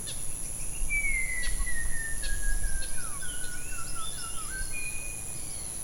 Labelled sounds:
Yellowish Bulbul (Hypsipetes everetti)
- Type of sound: song
- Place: Dinagat Island, Philippines
- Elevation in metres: 150
- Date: 2019-04-10 07:30